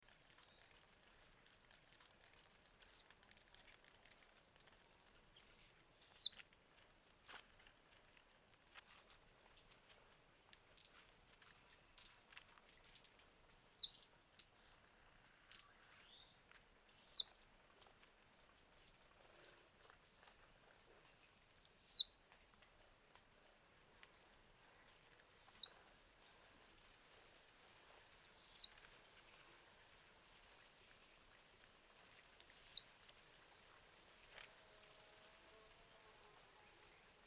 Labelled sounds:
Yellow-throated Tanager (Iridosornis analis)
- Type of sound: call, song
- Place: Tepui Trail, Cabañas Yankuam, Zamora-Chinchipe, Ecuador
- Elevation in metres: 1700
- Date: 2013-01-29 16:00
- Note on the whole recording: natural vocalizations; songs and two call types from one of four birds moving through the canopy of stunted forest